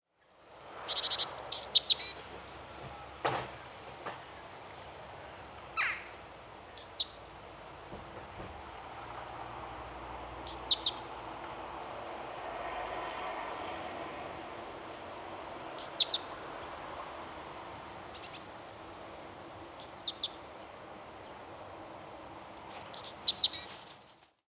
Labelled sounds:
Great Tit (Parus major)
- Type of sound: alarm call
- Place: Cordes-sur-Ciel, Tarn, Occitanie, France
- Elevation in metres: 280
- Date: 2022-02-05 13:05
- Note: High-pass filtered. sd702 + pro mini parabolic + pluggy em172